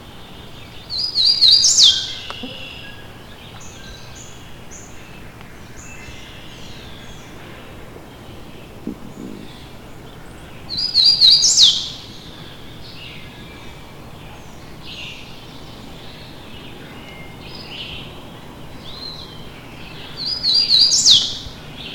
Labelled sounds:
Hooded Warbler (Setophaga citrina)
- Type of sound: song
- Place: Michigan, Pinckney SRA, United States
- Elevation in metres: 285
- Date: 2007-06-07
- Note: Main song type heard in Michigan